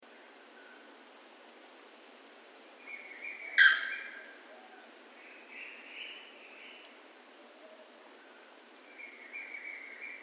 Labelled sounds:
Bare-throated Bellbird (Procnias nudicollis)
- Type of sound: song
- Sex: male
- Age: juvenile
- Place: Reserva Biológica do Tinguá, Nova Iguaçu, RJ, Brazil
- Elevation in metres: 800
- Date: 2017-09-08 12:30